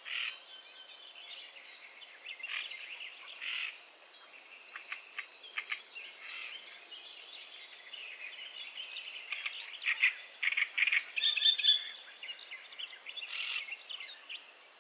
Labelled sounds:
Great Reed Warbler (Acrocephalus arundinaceus)